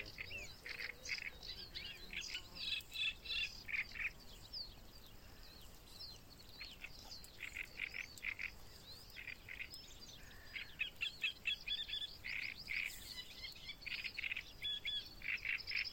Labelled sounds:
Great Reed Warbler (Acrocephalus arundinaceus)